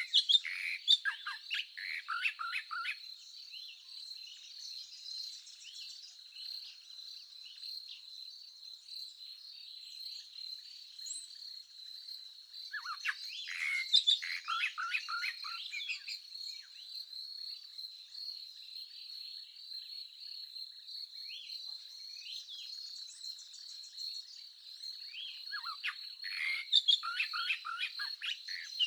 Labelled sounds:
Blue Mockingbird (Melanotis caerulescens)